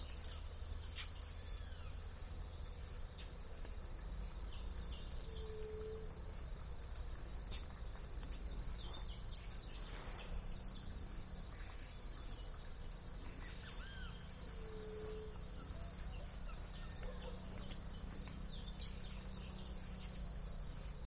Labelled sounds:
Saffron-billed Sparrow (Arremon flavirostris)
- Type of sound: song
- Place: Botelhos, Minas Gerais, Brazil
- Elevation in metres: 950
- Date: 2014-01-24 07:30